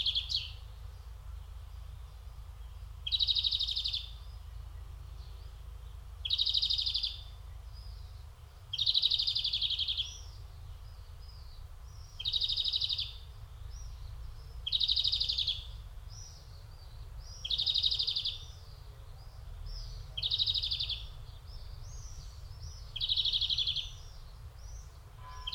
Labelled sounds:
European Greenfinch (Chloris chloris)
- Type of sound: song